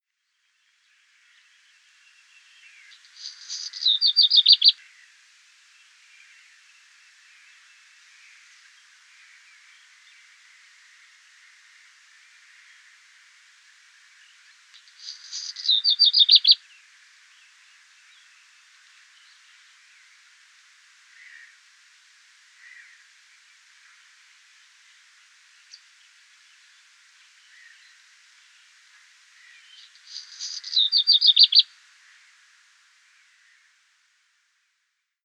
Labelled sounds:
Black Redstart (Phoenicurus ochruros)
- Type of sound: song
- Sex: male
- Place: Verdal, Nord-Trøndelag, Norway
- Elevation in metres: 5
- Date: 2015-06-18 19:00
- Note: 2nd year male